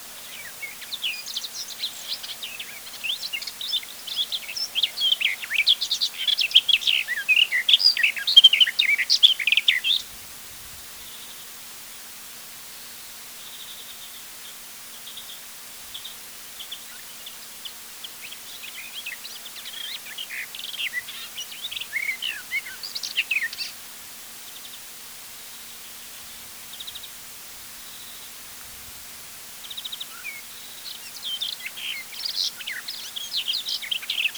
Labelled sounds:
Garden Warbler (Sylvia borin)
- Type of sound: song